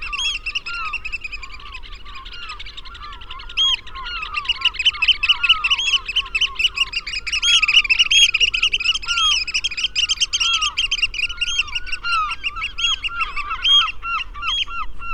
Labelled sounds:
Eurasian Oystercatcher (Haematopus ostralegus)